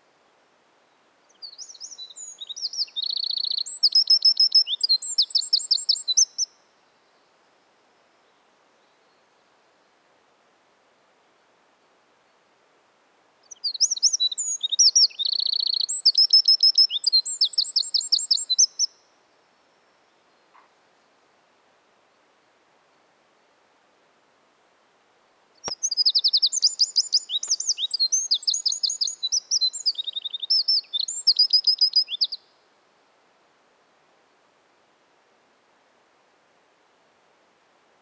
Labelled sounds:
Eurasian Wren (Troglodytes troglodytes)
- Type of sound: song